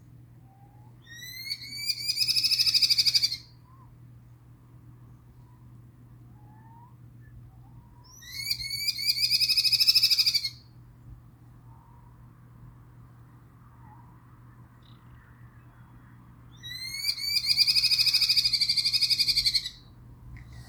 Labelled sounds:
Merlin (Falco columbarius)
- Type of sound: alarm call
- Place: Above Utsalady Historic Park, United States
- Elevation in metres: -10
- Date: 2022-12-31 16:00